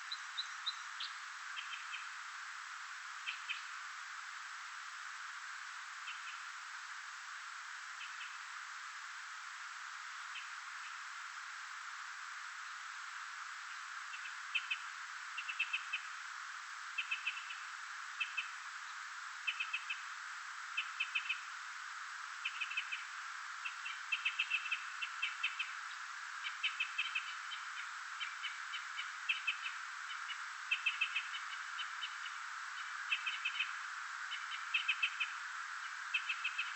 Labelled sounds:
Red Crossbill (Loxia curvirostra)